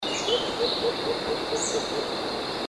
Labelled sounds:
Lesson's Motmot (Momotus lessonii)
- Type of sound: call
- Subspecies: lessonii
- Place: Estación Biológica Las Cruces, San Vito de Coto Brus, Puntarenas, Costa Rica
- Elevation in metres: 1500
- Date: 2012-07-06